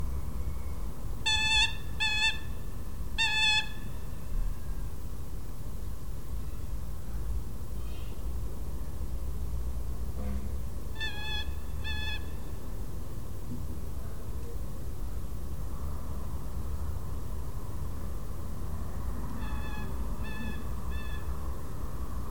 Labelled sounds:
Eurasian Coot (Fulica atra)
- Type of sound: flight call, nocturnal flight call
- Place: Great Britain (near Hunmanby), North Yorkshire, England, United Kingdom
- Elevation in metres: 60
- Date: 2021-04-19 21:18